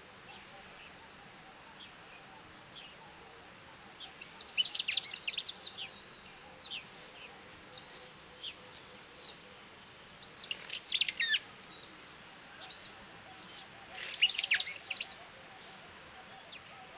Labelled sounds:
Bar-breasted Firefinch (Lagonosticta rufopicta)
- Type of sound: song